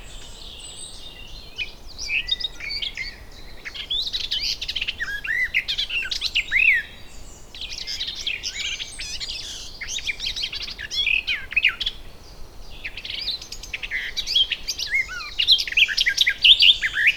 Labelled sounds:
Garden Warbler (Sylvia borin)
- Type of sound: song